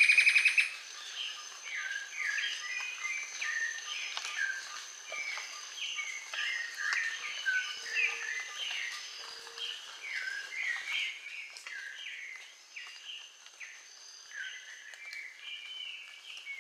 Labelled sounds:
Straight-billed Woodcreeper (Dendroplex picus)